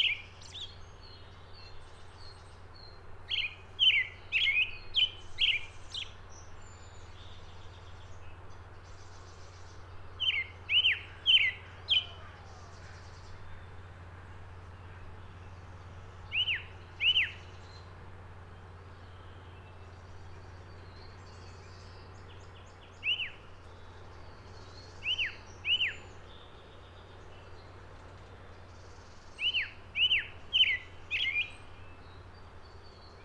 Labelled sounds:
American Robin (Turdus migratorius)
- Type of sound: song